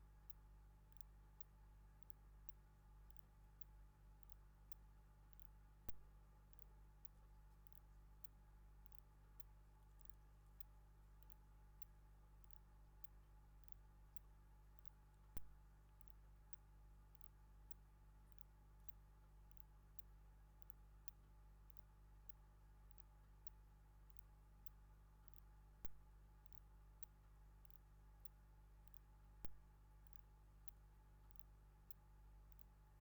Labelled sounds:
Brunner's Plump Bush-cricket (Isophya brunneri)
- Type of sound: calling song